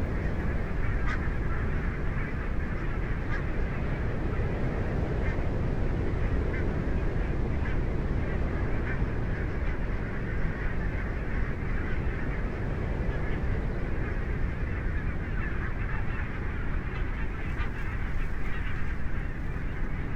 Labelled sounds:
Barnacle Goose (Branta leucopsis)